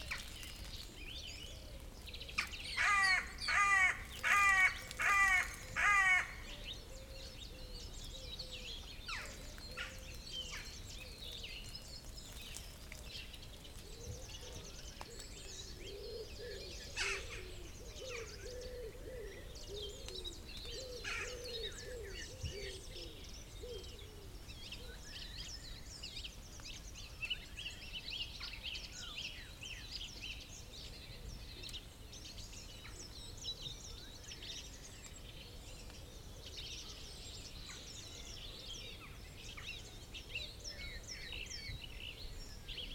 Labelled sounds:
Carrion Crow (Corvus corone)
- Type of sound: call
- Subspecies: corone
- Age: adult
- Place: Ryedale District, (near Helperthorpe), North Yorkshire, England, United Kingdom
- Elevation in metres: 90
- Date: 2020-02-20 07:37
- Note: Crow call ... Rode lavaliers to LS 14 ... not filtered ... background noise ... rain ... lav mics clipped to twigs ... taken from extended recording